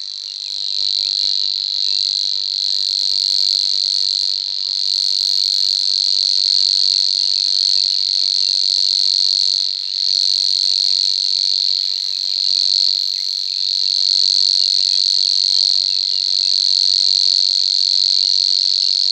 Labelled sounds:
Savi's Warbler (Locustella luscinioides)